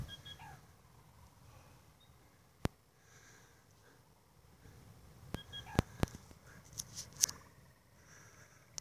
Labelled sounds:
Black Rail (Laterallus jamaicensis)
- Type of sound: call
- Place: Westerly, Washington County, Rhode Island, United States
- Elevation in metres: 2
- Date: 2015-05-29 10:37